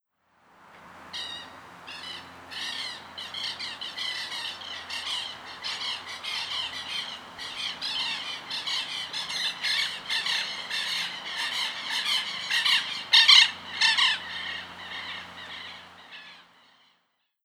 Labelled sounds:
Southern Lapwing (Vanellus chilensis)
- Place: Talca, Talca, Maule, Chile
- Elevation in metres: 130
- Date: 2023-11-01 08:00